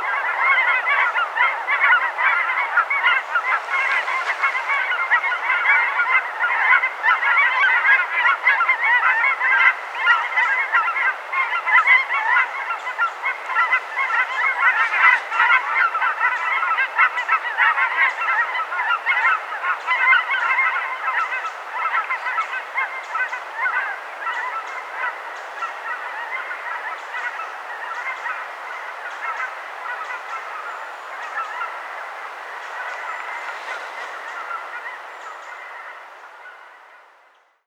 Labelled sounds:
Cackling Goose (Branta hutchinsii)
- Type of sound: flight call